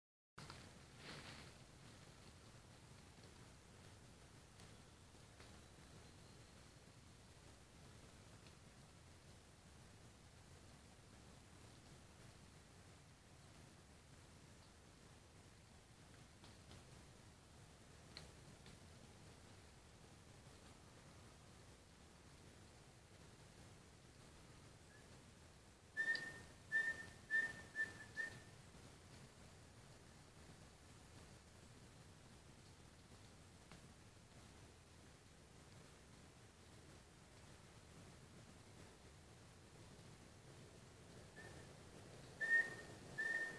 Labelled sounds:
Chestnut-naped Antpitta (Grallaria nuchalis)
- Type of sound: song
- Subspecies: ruficeps
- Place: Cauca; Parque Nacional Natural Purace, Colombia
- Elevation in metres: 3100
- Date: 2014-09-18 09:00